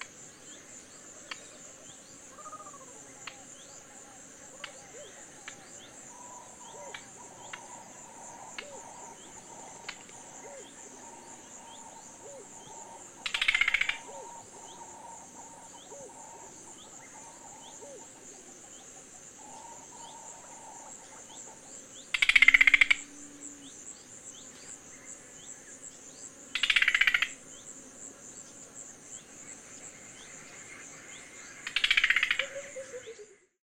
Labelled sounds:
Yellow-crowned Gonolek (Laniarius barbarus)
- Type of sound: call